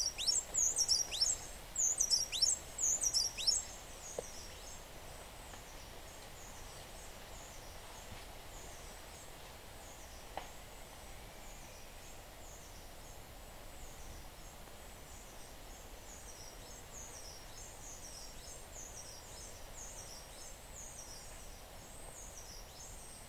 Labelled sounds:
Little Hermit (Phaethornis longuemareus)
- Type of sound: song